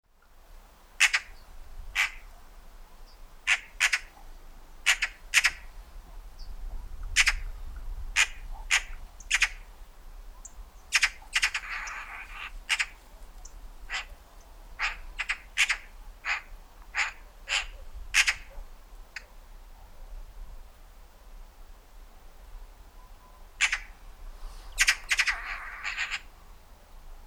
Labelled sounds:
Eurasian Magpie (Pica pica)
- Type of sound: call, flight call
- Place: Gmina Dzierzgowo, Mława County, Masovian Voivodeship, Poland
- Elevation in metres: 140
- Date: 2018-11-06 09:30